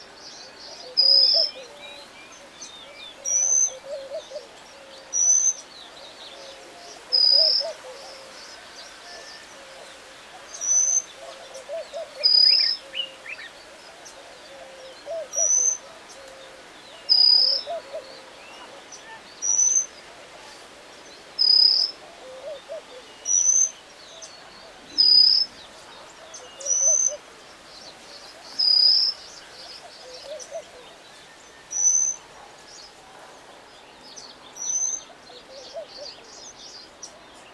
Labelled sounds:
Red Avadavat (Amandava amandava)
- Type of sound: song
- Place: Sandafa Al Far, Egypt
- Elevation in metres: 40
- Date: 2012-05-19 05:24
- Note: background: anthopogenic noise